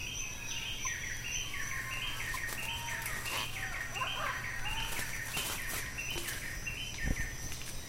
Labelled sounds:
Buff-breasted Wren (Cantorchilus leucotis)
- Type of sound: song
- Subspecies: albipectus
- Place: Anavilhanas, Amazonas, Brazil
- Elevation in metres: 30
- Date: 2017-09-10 07:00